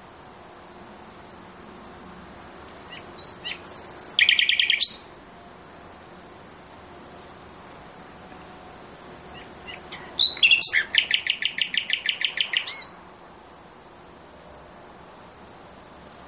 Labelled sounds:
Common Nightingale (Luscinia megarhynchos)
- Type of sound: song